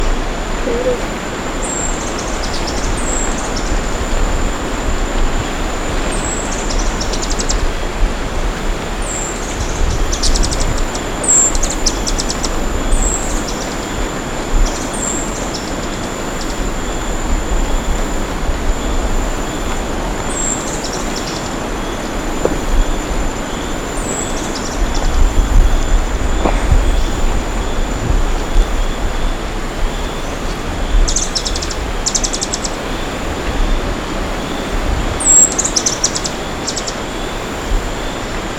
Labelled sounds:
Andean Emerald (Uranomitra franciae)
- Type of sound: song
- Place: Bilsa Research Station, Ecuador
- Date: 2002-10-10 12:00
- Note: Perch height 8 m. Distance to mike: 12 m. songs given by two individuals perched side-by-side in a roadside tree. Habitat: Evergreen foothill forest, Secondary growth, Roadside. Ref: EC06A450